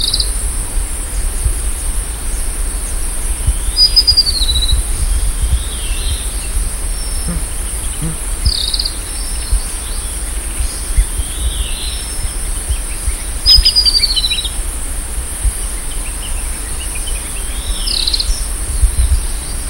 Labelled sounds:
Little Pied Flycatcher (Ficedula westermanni)
- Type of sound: song
- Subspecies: hasselti
- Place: Yang Highlands, Gading, Probolinggo, Jawa Timur, Indonesia
- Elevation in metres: 2200
- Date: 1989-07-03 07:15